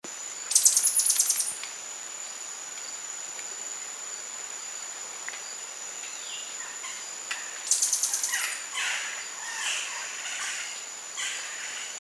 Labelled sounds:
Ornate Stipplethroat (Epinecrophylla ornata)
- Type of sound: song
- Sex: male
- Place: Cristalino Jungle Lodge-Francisco Trail, Alta Floresta, State of Mato Grosso, Brazil
- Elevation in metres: 260
- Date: 2018-10-28 07:30
- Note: In a viny tangle about 15ft away in terra firme forest